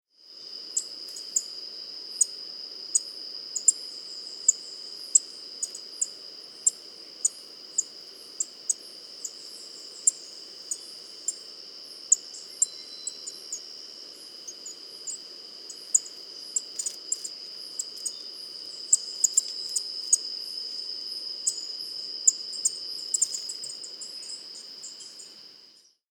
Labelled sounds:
Spangle-cheeked Tanager (Tangara dowii)
- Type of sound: call
- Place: Tapantí NP, Cartago, Costa Rica
- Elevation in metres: 1250
- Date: 2010-03-16 16:30
- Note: (Background: Black-faced Solitaire)